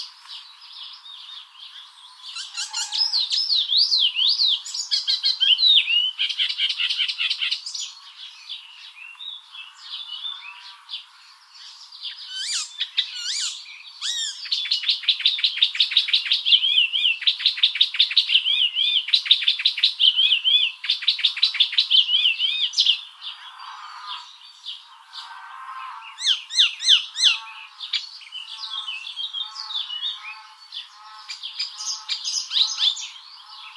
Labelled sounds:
Icterine Warbler (Hippolais icterina)
- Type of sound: song